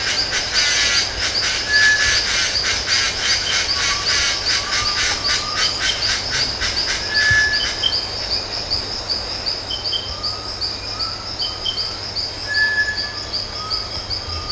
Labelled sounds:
Cinereous Tinamou (Crypturellus cinereus)
- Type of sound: song
- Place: Cocha Cashu Biological Station, Manu National Park, Peru
- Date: 2001-10-09
- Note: series of four whistles. Habitat: Evergreen lowland forest, Flood plain forest. Ref: PC12B398